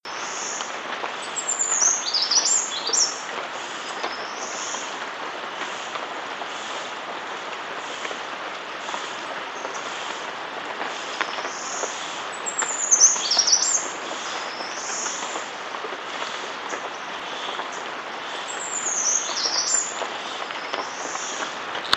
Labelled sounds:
Choco Vireo (Vireo masteri)
- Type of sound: song
- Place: Mashpi Road, Pichincha, Ecuador
- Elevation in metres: 1200
- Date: 2010-12-11 8:00